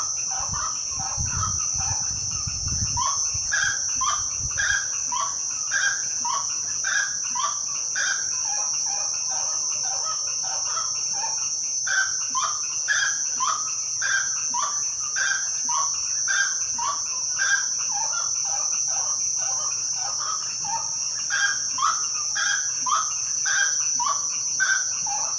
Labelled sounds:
Grey-cowled Wood Rail (Aramides cajaneus)
- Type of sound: song